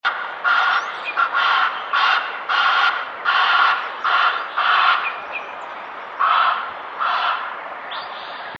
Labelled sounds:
Egyptian Goose (Alopochen aegyptiaca)
- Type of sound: flight call
- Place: Bathurst, South Africa
- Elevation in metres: 200
- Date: 2010-09-09 8:03